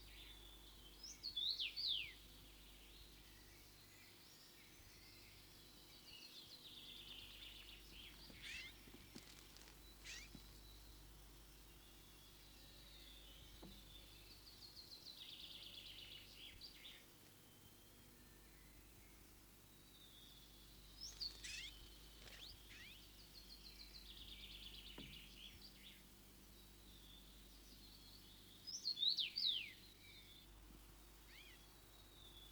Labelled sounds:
Common Rosefinch (Carpodacus erythrinus)